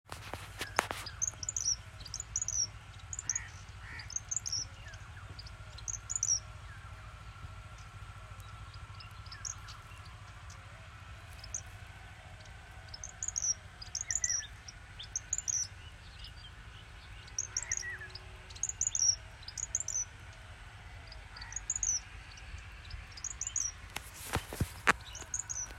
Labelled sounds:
Spotted Bush Warbler (Locustella thoracica)
- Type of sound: song
- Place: Near Deepor Beel, Guwahati, Kamrup, Assam, India
- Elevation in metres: 50
- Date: 2023-01-26 08:30
- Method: in the hand